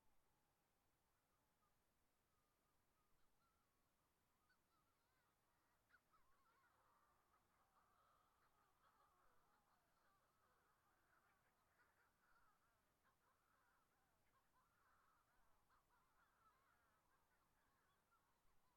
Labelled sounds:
Manx Shearwater (Puffinus puffinus)